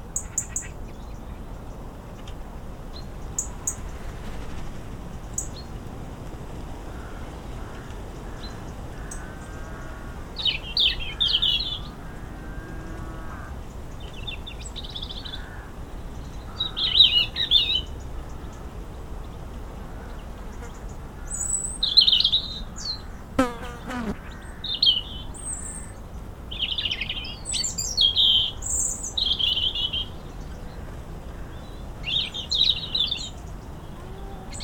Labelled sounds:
European Robin (Erithacus rubecula)